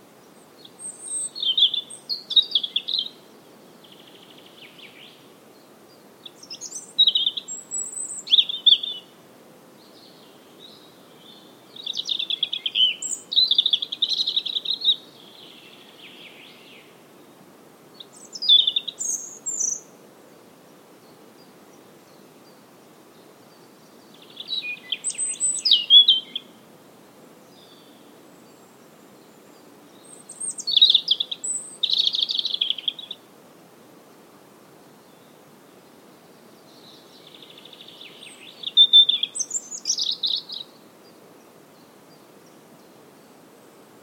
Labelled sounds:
European Robin (Erithacus rubecula)
- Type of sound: song